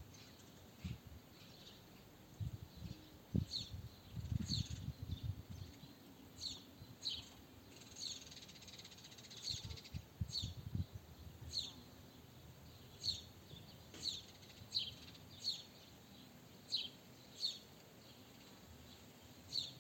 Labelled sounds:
House Sparrow (Passer domesticus)
- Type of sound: call